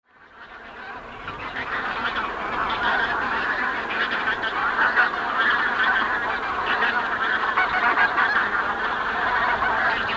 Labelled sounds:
Taiga Bean Goose (Anser fabalis)
- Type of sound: flight call
- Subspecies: fabalis
- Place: Lake Tåkern, Vadstena, Östergötland County, Sweden
- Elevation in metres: 90
- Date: 1979-10-19 16:30
- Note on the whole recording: At the evening large numbers of Bean Geese gather on Lake Tåkern for the night. When the large flocks fly low over the trees towards the lake they make an impressive noise. Silent rain in the beginning before getting more heavy